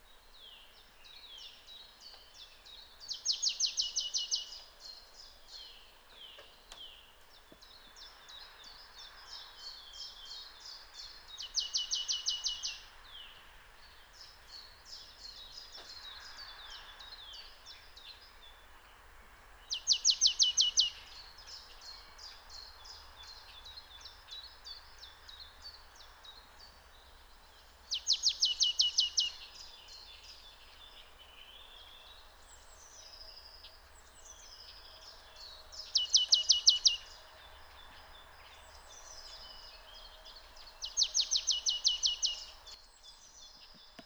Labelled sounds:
Marsh Tit (Poecile palustris)
- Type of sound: song